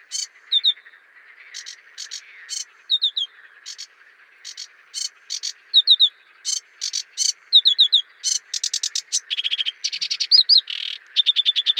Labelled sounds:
Sedge Warbler (Acrocephalus schoenobaenus)
- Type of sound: song